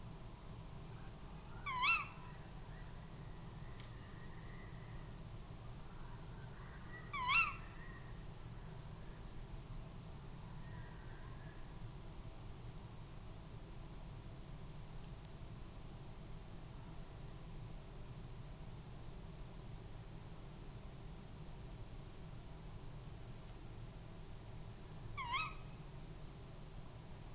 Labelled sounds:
Tawny Owl (Strix aluco)
- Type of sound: call, song
- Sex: female, male
- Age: adult
- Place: Ryedale District (near Helperthorpe), North Yorkshire, England, United Kingdom
- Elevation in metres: 70
- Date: 2020-04-29 02:30
- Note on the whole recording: Tawny owl call ... xlr mics in a SASS on tripod to Zoom H5 ... not filtered ... background noise ... taken from extended recording